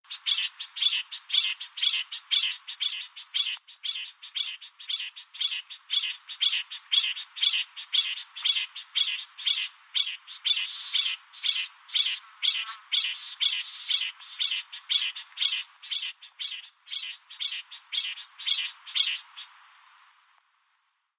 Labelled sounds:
Yellow-breasted Apalis (Apalis flavida)
- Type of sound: duet
- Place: Grahamstown, Western District, Eastern Cape, South Africa
- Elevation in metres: 550
- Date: 2015-06-14 13:50
- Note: Some wind interference filtered